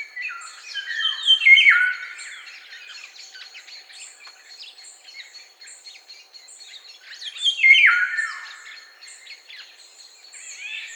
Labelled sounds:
Eurasian Golden Oriole (Oriolus oriolus)